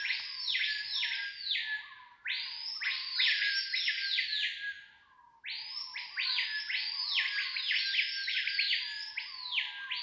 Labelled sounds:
Screaming Piha (Lipaugus vociferans)
- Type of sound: song
- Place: Bigi Poika, Para District, Suriname
- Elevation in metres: 70
- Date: 2023-04-12 17:07
- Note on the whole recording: the craziest piha lek I have ever witnessed!